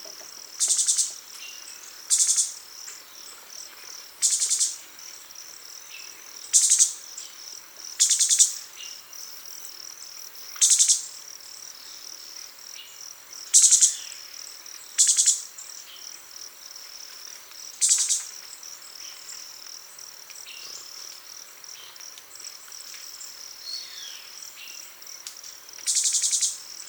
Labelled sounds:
Star-throated Antwren (Rhopias gularis)
- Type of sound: call